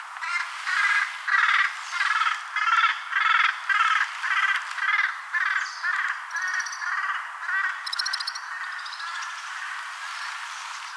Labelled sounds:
Carrion Crow (Corvus corone)
- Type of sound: call
- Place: Rechka Mishiha village at Baikal Ringing Station, Tankhoy, Irkutsk, Russian Federation
- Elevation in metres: 461
- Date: 2018-05-27 10:41
- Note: Volume increase and high pass using Audacity. Calling while a Pernis ptilorhynchus passed by on migration